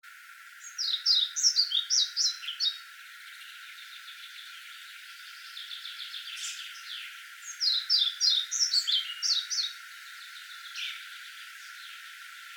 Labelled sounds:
European Pied Flycatcher (Ficedula hypoleuca)
- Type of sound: song
- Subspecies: hypoleuca
- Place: Cheboksary, gorod Cheboksary, Республика Чувашская - Чувашия, Russian Federation
- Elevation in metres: 190
- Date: 2014-06-03 13:30